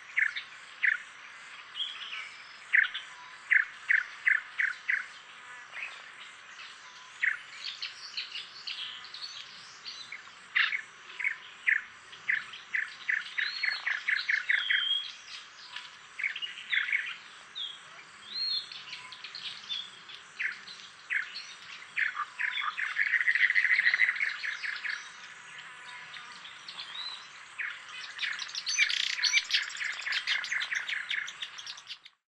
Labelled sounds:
Little Rush Warbler (Bradypterus baboecala)
- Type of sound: song